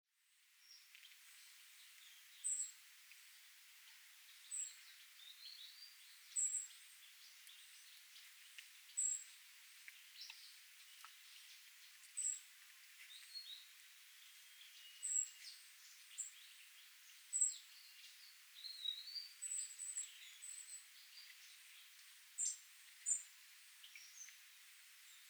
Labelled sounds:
Ferruginous Flycatcher (Muscicapa ferruginea)
- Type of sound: call
- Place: Wu Wei Temple, Dali, Yunnan, China
- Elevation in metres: 2300
- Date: 2021-07-19 14:00